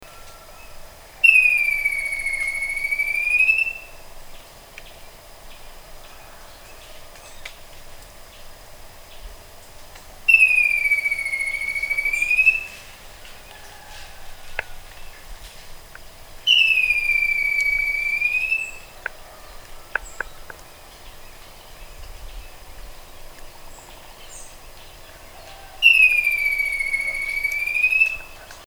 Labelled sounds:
Rufous-capped Antthrush (Formicarius colma)
- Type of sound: canto
- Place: Recanto dos Tucuns, Caxias-MA, Maranhão, Brazil
- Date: 2014-07-22 07:00